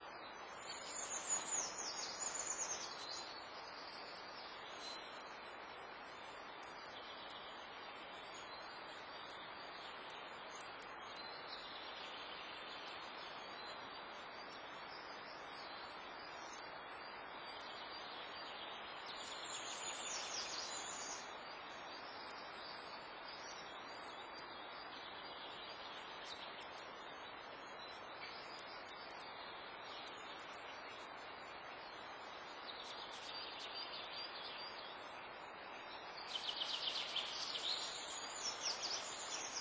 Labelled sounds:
Eurasian Treecreeper (Certhia familiaris)
- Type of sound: song
- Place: Oravská Lesná, Námestovo District, Žilina Region, Slovakia
- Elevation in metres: 800
- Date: 2021-09-04 07:00